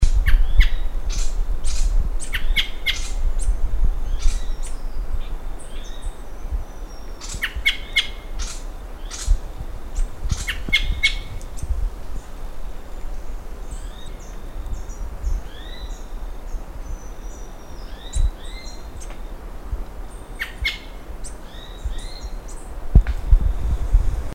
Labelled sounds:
Sepia-brown Wren (Cinnycerthia olivascens)
- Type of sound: call
- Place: Colombia Reserva Natural Mesenia - Paramillo, Colombia
- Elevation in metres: 2200
- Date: 2012-02-14 08:55